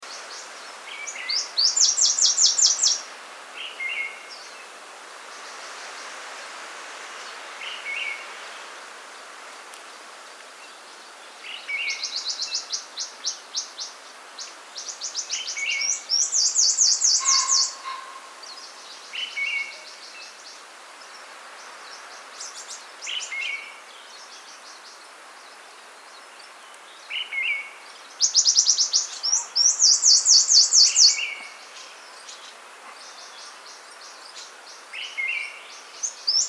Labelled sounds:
Claudia's Leaf Warbler (Phylloscopus claudiae)
- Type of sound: song
- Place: Lingangshan, Beijing, Beijing Shi, China
- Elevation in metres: 1750
- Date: 2016-05-22 07:55